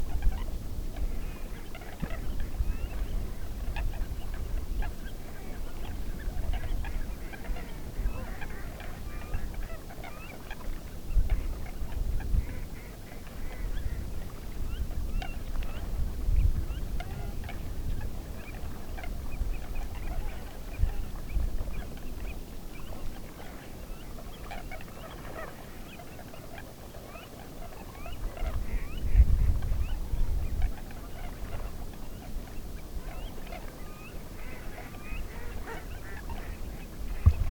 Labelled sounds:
American Coot (Fulica americana)
- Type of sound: call
- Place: Hope Lake, Glacier County, Montana, United States
- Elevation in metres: 1200
- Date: 2016-09-24 18:28